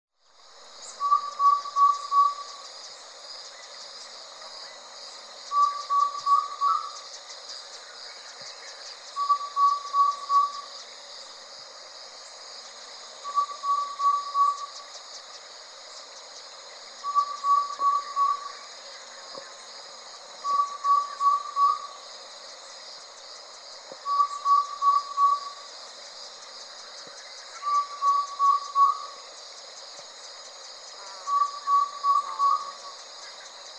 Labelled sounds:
White-spotted Flufftail (Sarothrura pulchra)